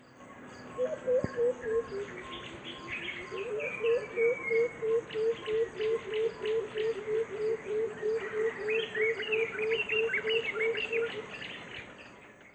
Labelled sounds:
Senegal Coucal (Centropus senegalensis)
- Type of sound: song
- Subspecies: senegalensis
- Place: Mpak, Ziguinchor, Casamance, Senegal
- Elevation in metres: 30
- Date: 2019-07-06 07:45